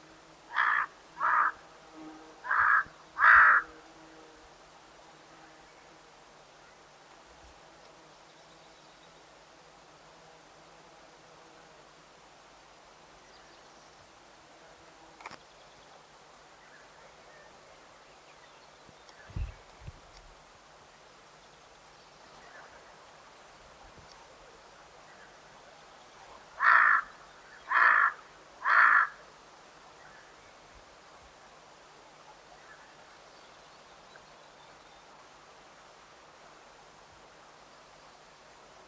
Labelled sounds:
Large-billed Crow (Corvus macrorhynchos)
- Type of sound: call